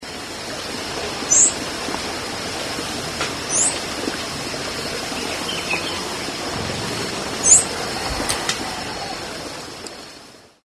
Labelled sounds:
Pale-headed Brushfinch (Atlapetes pallidiceps)
- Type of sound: call
- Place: Azuay: upper Yunguilla Valley, Ecuador
- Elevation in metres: 1700
- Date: 1998-12-03 08:20